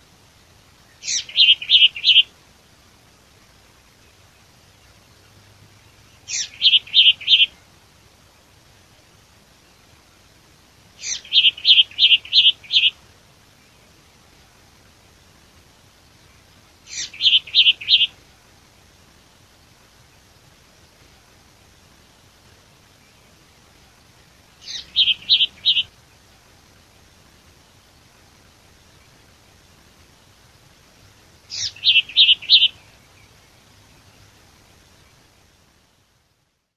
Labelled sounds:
Sombre Tit (Poecile lugubris)
- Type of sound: song